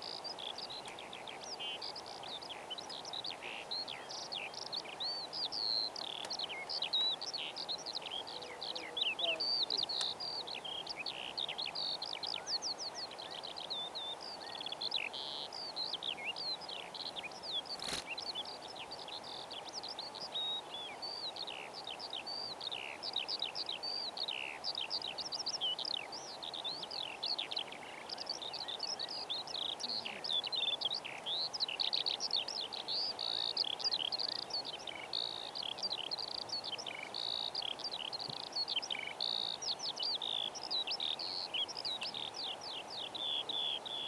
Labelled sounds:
Eurasian Skylark (Alauda arvensis)
- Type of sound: song